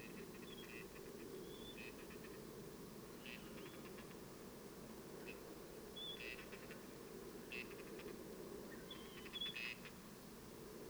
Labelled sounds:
Gadwall (Mareca strepera)